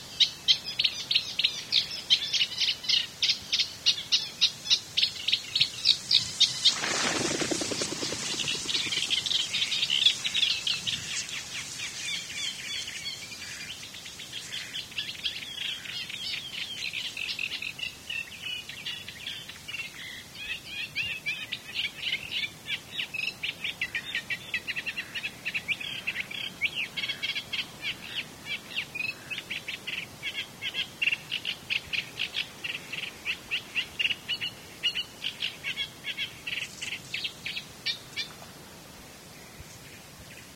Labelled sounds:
Eurasian Reed Warbler (Acrocephalus scirpaceus)
- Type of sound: birds